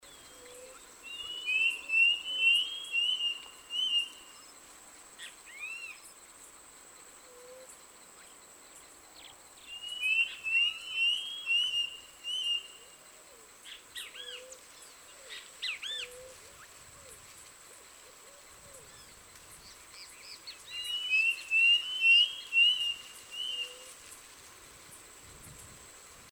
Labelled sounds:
Striped Cuckoo (Tapera naevia)
- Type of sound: song
- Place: Awala-Yalimapo, digue, French Guiana
- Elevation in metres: 0
- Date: 2015-02-07 18:14
- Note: Long song of two birds, not the usual two notes song